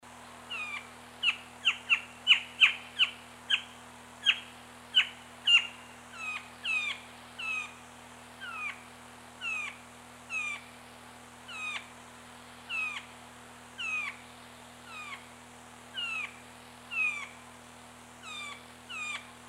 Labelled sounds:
Spotted Nutcracker (Nucifraga caryocatactes)
- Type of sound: alarm call, call
- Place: Komsomolsky District, Khabarovsk Krai, Russian Federation
- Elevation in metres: 90
- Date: 1994-05-25 10:30